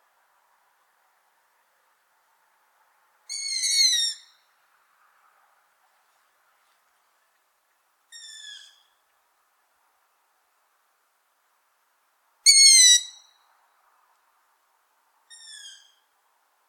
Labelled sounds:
Long-eared Owl (Asio otus)
- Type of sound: call (juv)